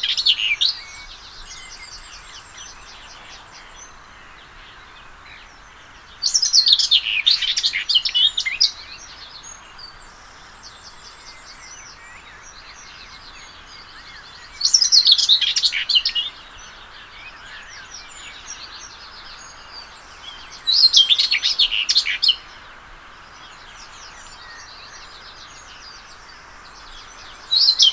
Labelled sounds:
Common Whitethroat (Curruca communis)
- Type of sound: song